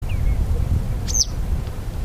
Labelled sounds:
Citrine Wagtail (Motacilla citreola)
- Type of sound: flight call
- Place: Erçek, Van Merkez, Van Province, Turkey
- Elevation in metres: 1800
- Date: 2013-06-24 14:30